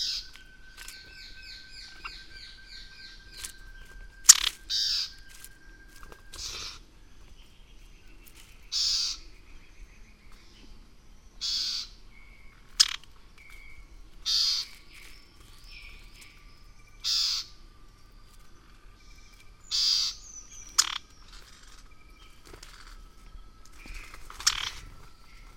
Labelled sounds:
Bahia Spinetail (Synallaxis cinerea)